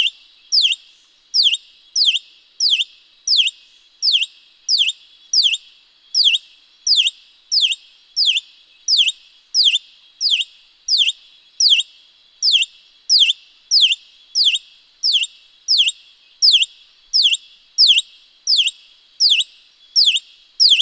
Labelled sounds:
Orange-throated Tanager (Wetmorethraupis sterrhopteron)
- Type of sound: dawn song